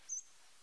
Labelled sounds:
Yellow-browed Warbler (Phylloscopus inornatus)
- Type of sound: flight call
- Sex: male
- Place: Gmina Kleszczele (near Kleszczele), hajnowski, podlaskie, Poland
- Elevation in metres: 170
- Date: 2015-10-27 14:00